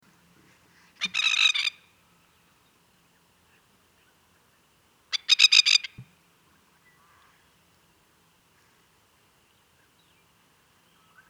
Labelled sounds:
Masked Lapwing (Vanellus miles)
- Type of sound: song
- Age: adult
- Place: Bakers Beach, Tasmania, Australia
- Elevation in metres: 10
- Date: 2020-07-29 09:30